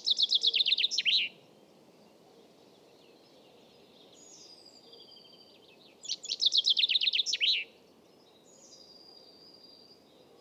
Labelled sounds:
Common Chaffinch (Fringilla coelebs)
- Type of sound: song